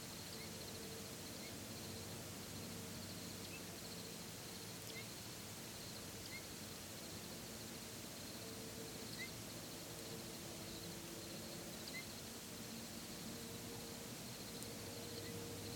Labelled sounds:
Trumpeter Finch (Bucanetes githagineus)
- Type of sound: flight call, nocturnal flight call
- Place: Province de Boulemane, Fès-Meknès, Morocco
- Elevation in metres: 950
- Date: 2020-05-25 22:45